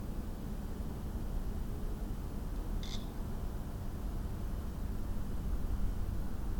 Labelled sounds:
Corn Crake (Crex crex)
- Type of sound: nocturnal flight call
- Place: Kortrijk, West-Vlaanderen, Vlaanderen, Belgium
- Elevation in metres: 20
- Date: 2020-08-10 00:24
- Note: Flight call of migrating Corncrake! Call recorded during a very quiet moment in the night, bird must have flown very low. Another big surprise for my nocmig spot !